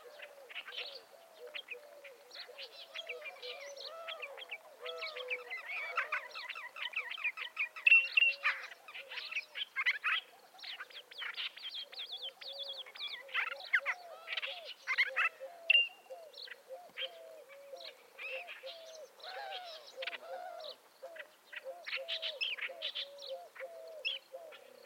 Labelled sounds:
Basra Reed Warbler (Acrocephalus griseldis)
- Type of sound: song